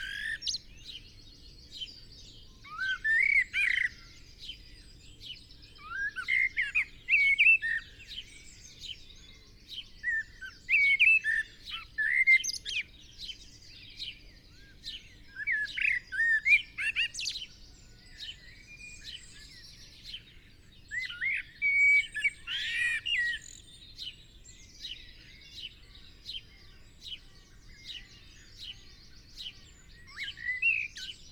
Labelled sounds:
Common Blackbird (Turdus merula)
- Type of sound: song
- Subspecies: merula
- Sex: male
- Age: adult
- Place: Ryedale District (near Helperthorpe), North Yorkshire, England, United Kingdom
- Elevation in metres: 80
- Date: 2020-04-14 06:37